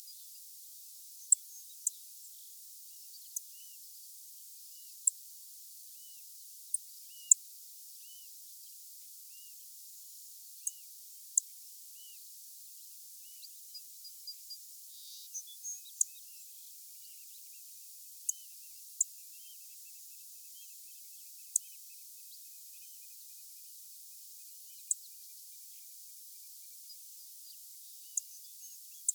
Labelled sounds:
Savannah Sparrow (Passerculus sandwichensis)
- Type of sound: call
- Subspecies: atratus
- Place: Paredones, Ahome, Sinaloa, Mexico
- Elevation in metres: 0
- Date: 2020-07-06 07:00